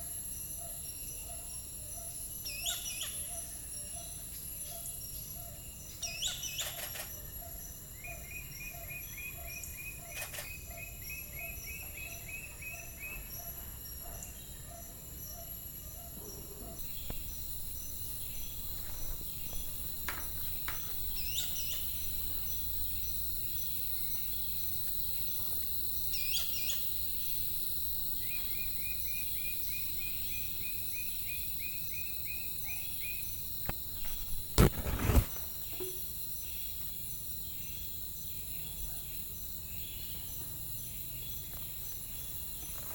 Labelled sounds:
Wallace's Hawk-Eagle (Nisaetus nanus)
- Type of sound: call